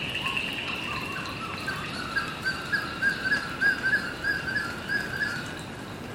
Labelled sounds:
Lyre-tailed Nightjar (Uropsalis lyra)
- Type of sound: song
- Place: Santo Domingo, Mérida, Venezuela
- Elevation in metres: 2300
- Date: 2009-04-17 19:00